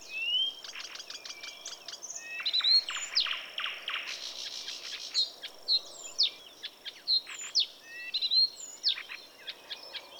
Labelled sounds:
Blyth's Reed Warbler (Acrocephalus dumetorum)